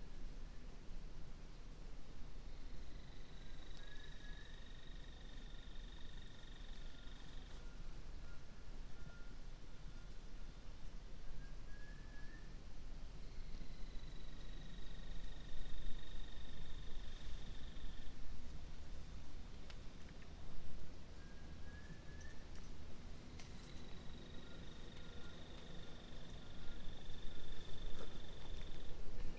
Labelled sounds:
Trilling Tapaculo (Scytalopus parvirostris)
- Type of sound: scold